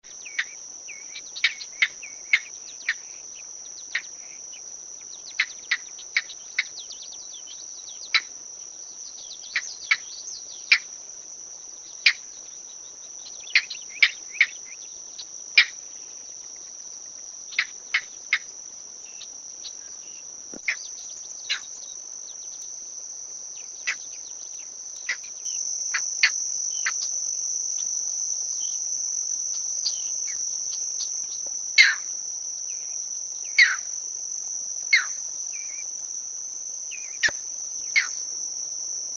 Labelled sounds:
Green Heron (Butorides virescens)
- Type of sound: call
- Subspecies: virescens
- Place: Kingston Steam Plant, Roane co, Tennessee, United States
- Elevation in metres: 125
- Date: 2008-06-16